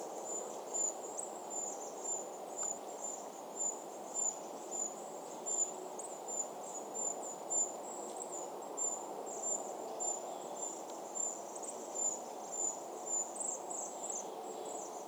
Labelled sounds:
Eurasian Treecreeper (Certhia familiaris)
- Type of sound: call
- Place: Stöcke, Umeå, Västerbottens län, Sweden
- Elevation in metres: 40
- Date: 2017-10-20 08:30